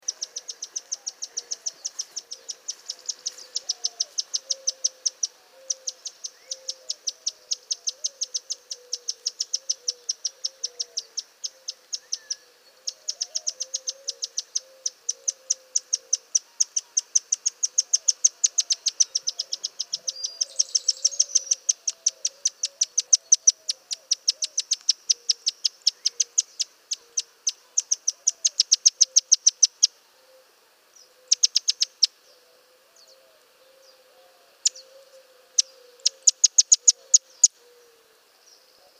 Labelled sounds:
Verdin (Auriparus flaviceps)
- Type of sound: call
- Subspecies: acaciarum
- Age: adult
- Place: Zona de Restauración Laguna Grande, Baja California, Mexico
- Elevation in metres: 10
- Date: 2021-05-15 08:59
- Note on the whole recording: hard chip series given while foraging 3 m up in a flowering mesquite